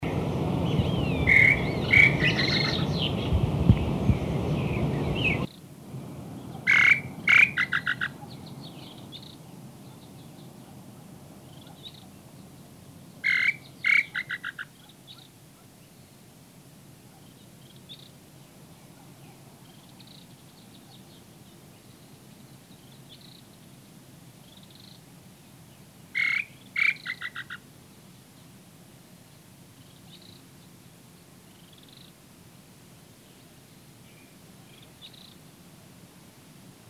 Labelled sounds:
Tataupa Tinamou (Crypturellus tataupa)
- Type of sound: song
- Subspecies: inops
- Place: Cajamarca: 5 km NE Jaen, Peru
- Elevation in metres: 865
- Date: 2002-12-04 12:30